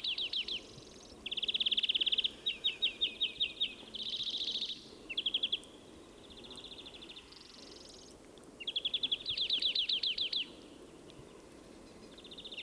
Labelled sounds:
European Greenfinch (Chloris chloris)
- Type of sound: song